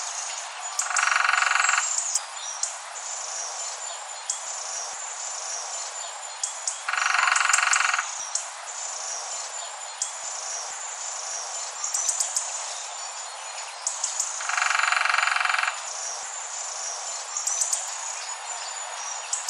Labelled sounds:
Lesser Spotted Woodpecker (Dryobates minor)
- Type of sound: drumming
- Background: Dendrocopos major (drum)
- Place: Serres-Castet, Pyrénées-Atlantiques, Aquitaine, France
- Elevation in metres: 240
- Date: 2013-11-07 09:00
- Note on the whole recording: Dendrocopos major observed and registered drumming at the top of an ash tree. From the drumming 4th, a drumming of Dendrocopos major is also audible